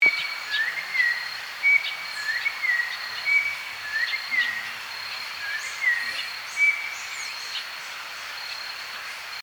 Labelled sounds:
Yellow-backed Oriole (Icterus chrysater)
- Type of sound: song
- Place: Santa Marta, Magdalena, Colombia
- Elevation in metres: 1600
- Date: 2019-10-20 06:30
- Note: About 100m away in cloud forest